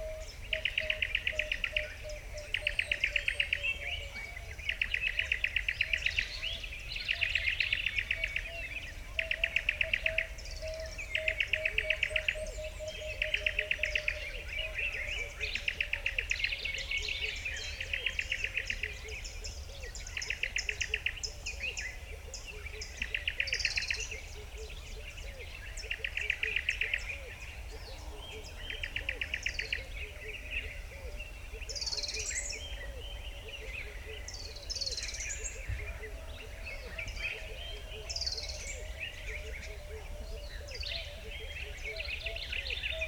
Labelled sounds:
Rudd's Apalis (Apalis ruddi)
- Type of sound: call